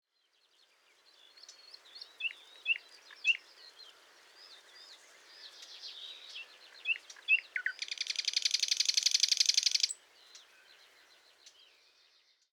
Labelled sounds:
Thrush Nightingale (Luscinia luscinia)
- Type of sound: call, song
- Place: North of Öland, Borgholm Municipality, Kalmar län, Sweden
- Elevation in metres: 0
- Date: 2022-05-23 07:30